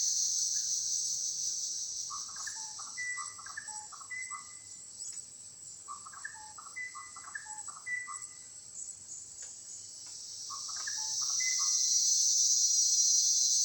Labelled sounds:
Song Wren (Cyphorhinus phaeocephalus)
- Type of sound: song